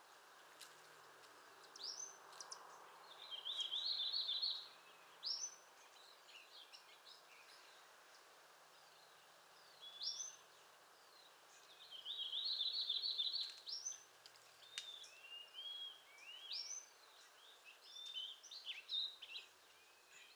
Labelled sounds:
Painted Whitestart (Myioborus pictus)
- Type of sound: song